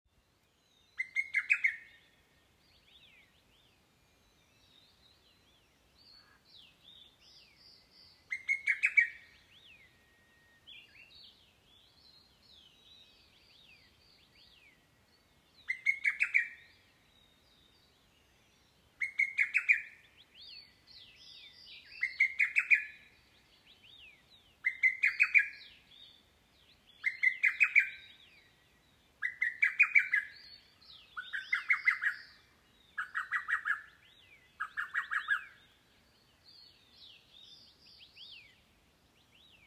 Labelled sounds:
Lesser Cuckoo (Cuculus poliocephalus)
- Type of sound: song
- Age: adult
- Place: 台灣山毛櫸(冰河孑遺植物保護區), Nan'ao Township, Yilan County, Taiwan
- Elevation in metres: 1800
- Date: 2023-05-20 14:00